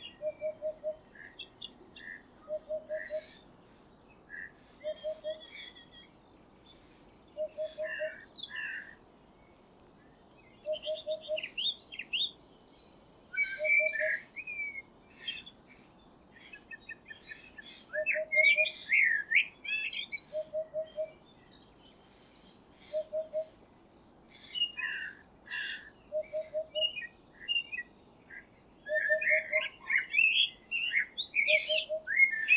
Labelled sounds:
Eurasian Hoopoe (Upupa epops)
- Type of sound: song